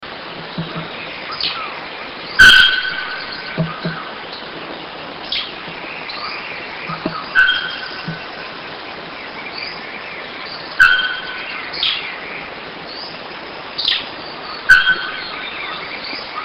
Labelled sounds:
Bare-throated Bellbird (Procnias nudicollis)
- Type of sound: call
- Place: Gleba maior Reserva Biológica Estadual do Sassafrás, Doutor Pedrinho, Santa Catarina, Brazil
- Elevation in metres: 920
- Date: 2007-10-06 6:06